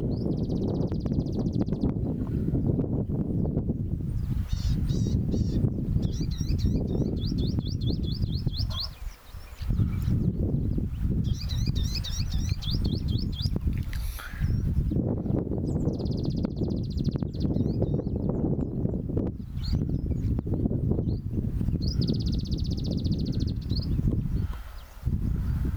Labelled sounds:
Dusky Sunbird (Cinnyris fuscus)
- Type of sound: call